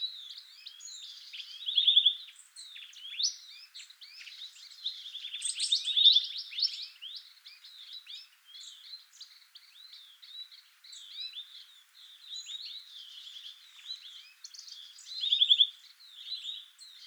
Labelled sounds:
Long-tailed Minivet (Pericrocotus ethologus)
- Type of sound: song